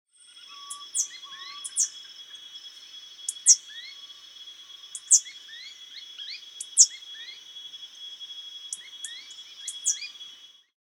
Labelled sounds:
Fulvous-headed Brushfinch (Atlapetes fulviceps)
- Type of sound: call
- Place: Calilegua NP, Jujuy, Argentina
- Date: 2013-10-19 17:00